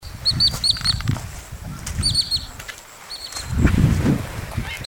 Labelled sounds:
Wood Sandpiper (Tringa glareola)
- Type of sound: flight call
- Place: saldi pond, India
- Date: 2012-01-14